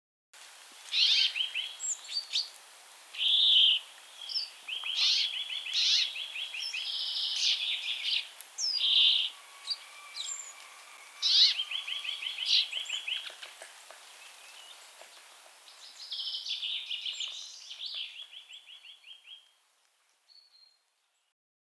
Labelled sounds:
Brambling (Fringilla montifringilla)
- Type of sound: alarm call, call, flight call
- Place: Windachspeicher, Landsberg am Lech (near Finning), Oberbayern, Bayern, Germany
- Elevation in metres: 650
- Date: 2021-03-15 09:51